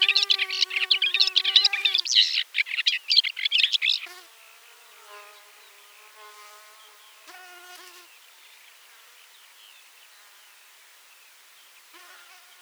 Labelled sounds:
Booted Warbler (Iduna caligata)
- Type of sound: song